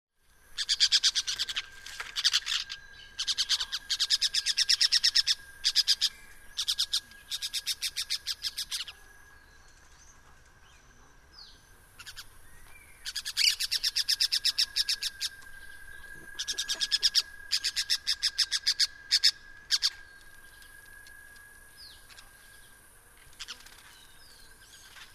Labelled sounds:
Orange-chinned Parakeet (Brotogeris jugularis)
- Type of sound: call
- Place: RNP Los Tarrales, Suchitepéquez, Guatemala
- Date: 2024-02-11 10:00